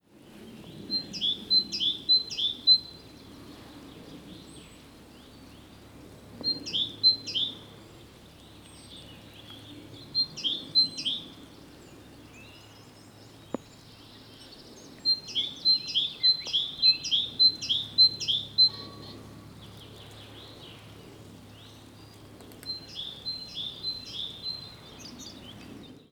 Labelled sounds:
Great Tit (Parus major)
- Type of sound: song
- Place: Nové Mlýny middle reservoir, South Moravia, Czech Republic
- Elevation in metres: 170
- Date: 2022-04-19 11:00